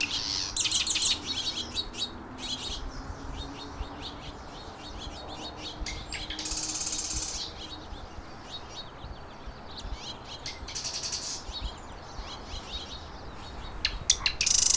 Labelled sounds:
Marsh Wren (Cistothorus palustris)
- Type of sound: song